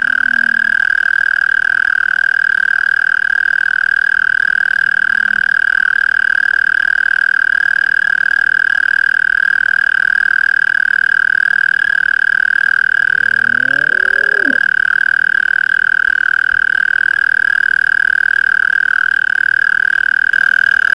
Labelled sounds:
European mole cricket (Gryllotalpa gryllotalpa)
- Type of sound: calling song